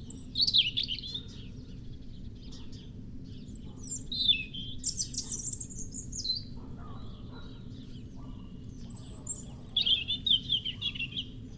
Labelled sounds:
European Robin (Erithacus rubecula)
- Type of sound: song